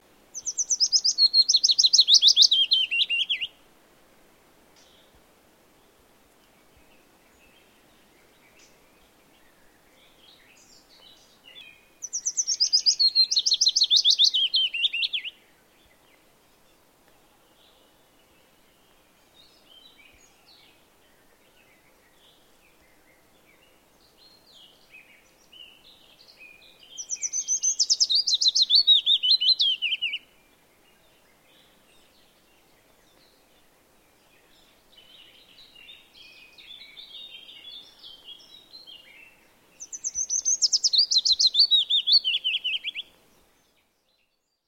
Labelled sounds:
Willow Warbler (Phylloscopus trochilus)
- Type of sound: song
- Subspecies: trochilus
- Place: Gmina Trzcianne (near Kamionka), moniecki, podlaskie, Poland
- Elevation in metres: 120
- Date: 2019-05-06 18:00